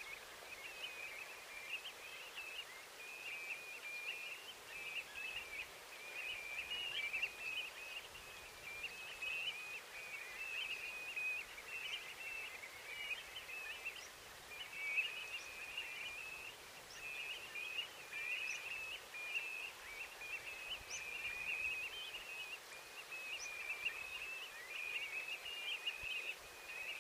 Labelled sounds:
Common Ringed Plover (Charadrius hiaticula)